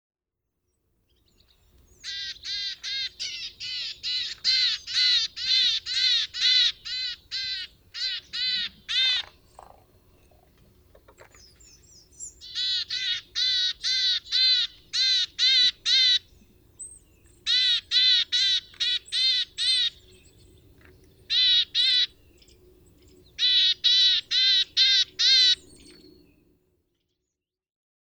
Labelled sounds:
Willow Tit (Poecile montanus)
- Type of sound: alarm call
- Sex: male
- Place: Rotlia Stange, County of Hedmark, Norway
- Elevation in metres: 150
- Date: 2013-10-14 16:30